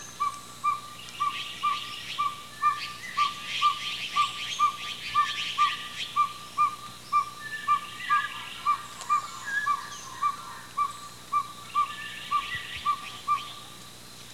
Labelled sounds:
Mountain Pygmy Owl (Glaucidium gnoma)
- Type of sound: song
- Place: Cola de Caballo area, Nuevo Leon, Mexico
- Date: 2000-05-29 08:00
- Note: ID certainty 100%. (Archiv. tape 101 side A track 17 seq. D)